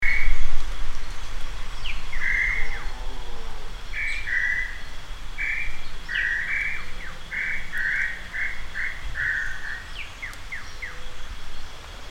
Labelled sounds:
Tataupa Tinamou (Crypturellus tataupa)
- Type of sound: song
- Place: Reserva Ecológica de Guapi Açu (REGUA), RJ, Brazil
- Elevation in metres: 30
- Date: 2014-09-10 05:53
- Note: Fragment of song from bird near main wetlands pond, in heavy brush